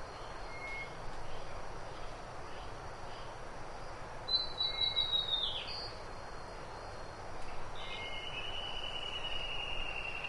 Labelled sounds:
Southern Chestnut-tailed Antbird (Sciaphylax hemimelaena)
- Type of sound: song